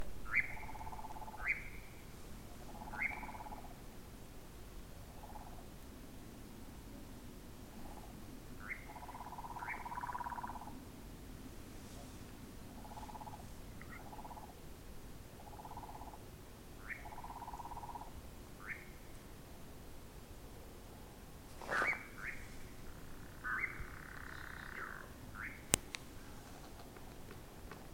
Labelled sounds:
European Nightjar (Caprimulgus europaeus)
- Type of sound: alarm call, call, flight call
- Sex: female, male
- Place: Gmina Goniądz (near Olszowa Droga), moniecki, podlaskie, Poland
- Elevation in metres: 120
- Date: 2017-05-12 20:30
- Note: 2 males probabely